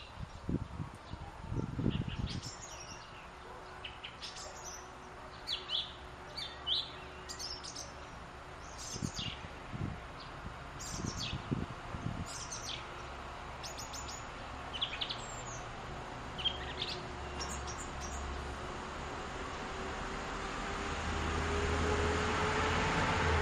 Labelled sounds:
Song Thrush (Turdus philomelos)
- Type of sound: song